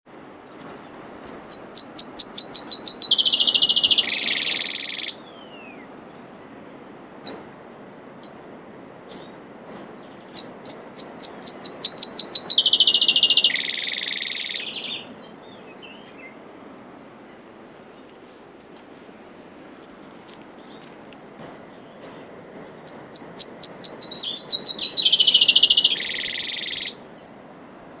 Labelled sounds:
Knysna Warbler (Bradypterus sylvaticus)
- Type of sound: song
- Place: Port Alfred (near Kenton-on-Sea), Western District, Eastern Cape, South Africa
- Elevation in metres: 0
- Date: 2014-01-08 07:00